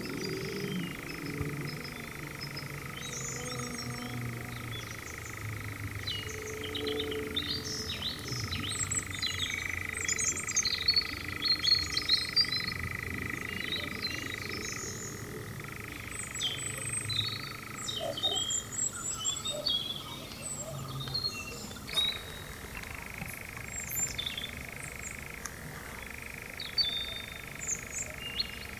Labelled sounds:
European Nightjar (Caprimulgus europaeus)